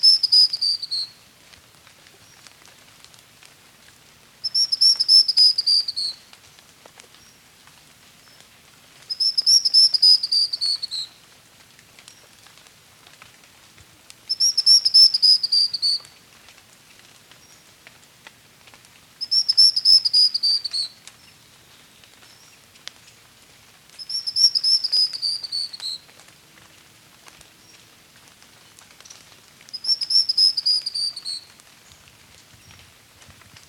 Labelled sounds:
Squamate Antbird (Myrmoderus squamosus)